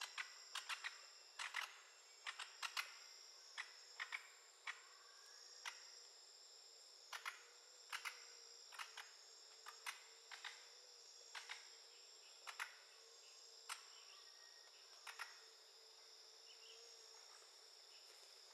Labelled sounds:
Green Oropendola (Psarocolius viridis)